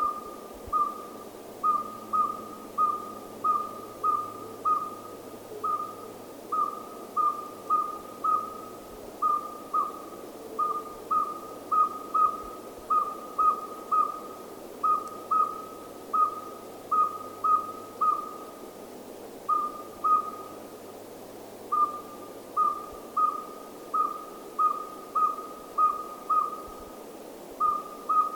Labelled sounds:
Northern Saw-whet Owl (Aegolius acadicus)
- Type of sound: song